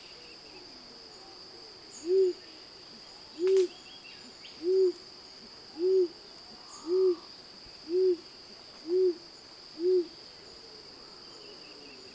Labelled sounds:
Banded Fruit Dove (Ptilinopus cinctus)
- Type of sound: call, song
- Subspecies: cinctus
- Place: Mt Taur, ROmang Island, Maluku Barat Daya, Maluku, Indonesia
- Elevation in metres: 400
- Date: 2010-10-15 09:30